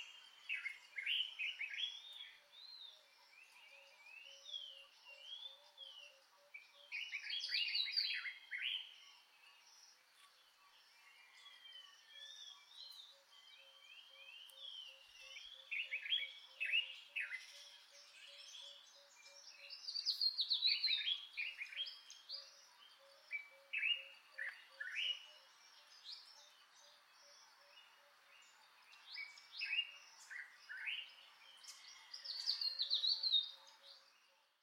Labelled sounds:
Green Crombec (Sylvietta virens)
- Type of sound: song